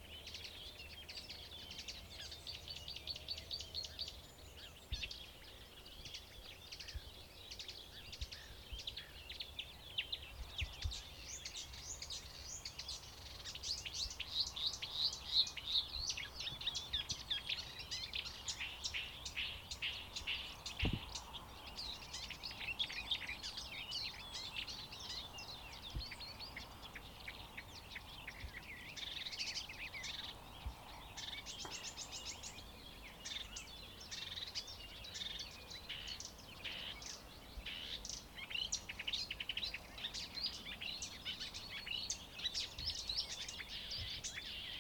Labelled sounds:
Marsh Warbler (Acrocephalus palustris)
- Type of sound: song